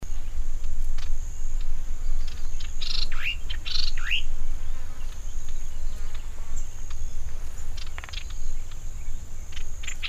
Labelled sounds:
Marsh Babbler (Pellorneum palustre)
- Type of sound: song
- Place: Dibru-Saikhowa NP, Assam, India
- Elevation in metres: 160
- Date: 2011-04-10 08:00